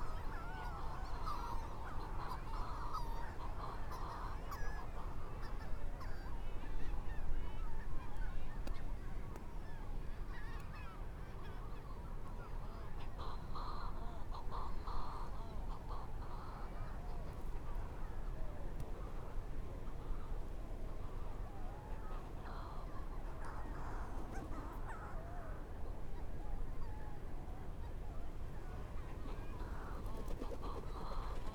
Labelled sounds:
Manx Shearwater (Puffinus puffinus)
- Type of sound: call